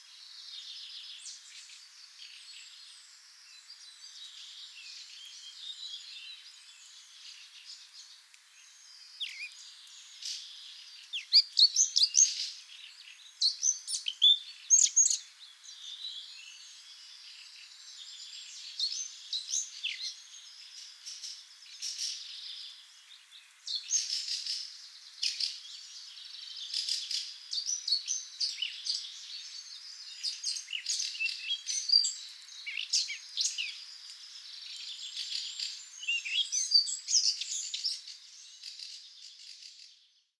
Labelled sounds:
Eurasian Blackcap (Sylvia atricapilla)
- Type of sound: song